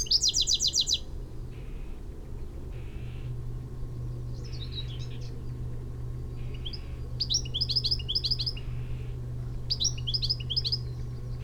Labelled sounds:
European Goldfinch (Carduelis carduelis)